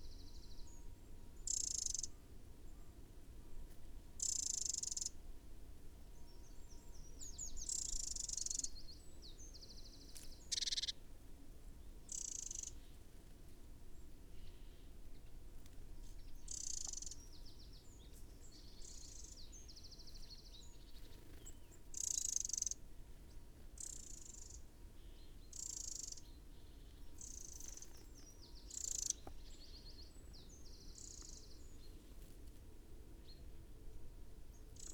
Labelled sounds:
Eurasian Wren (Troglodytes troglodytes)
- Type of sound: call